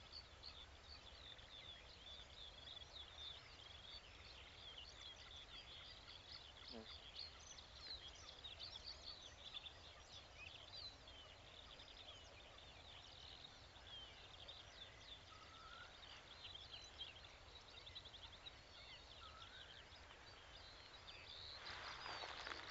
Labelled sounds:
Eurasian Skylark (Alauda arvensis)
- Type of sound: song